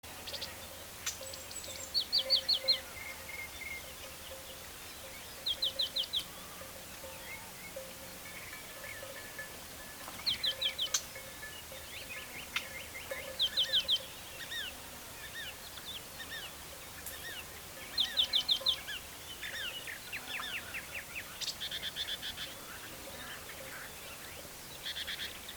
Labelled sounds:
Great Tit (Parus major)
- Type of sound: call
- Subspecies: bokharensis
- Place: Karaulbazar District, Bukhara Province, Uzbekistan
- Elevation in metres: 220
- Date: 2014-05-09 05:30